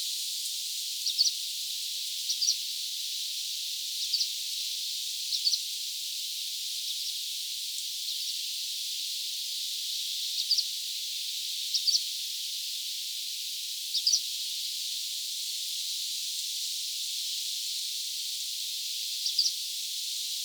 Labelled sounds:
Hume's Leaf Warbler (Phylloscopus humei)
- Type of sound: call
- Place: Gedser, Gedser bird observatory and ringing station (GFU), Denmark
- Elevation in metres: 10
- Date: 2022-11-04 14:29